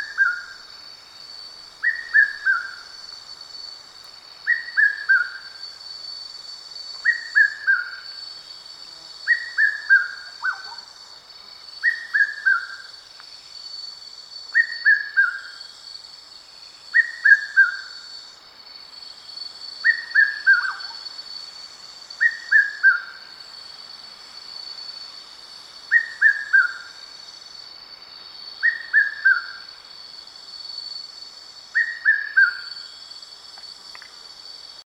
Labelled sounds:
Red-chested Cuckoo (Cuculus solitarius)
- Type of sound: song